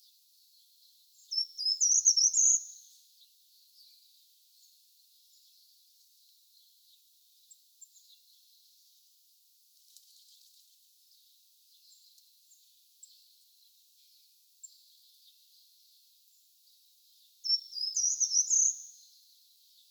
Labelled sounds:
Short-toed Treecreeper (Certhia brachydactyla)
- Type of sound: song
- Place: Spreewaldplatz (Berlin) (near Berlin), Berlin, Germany
- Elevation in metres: 40
- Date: 2019-03-01 11:30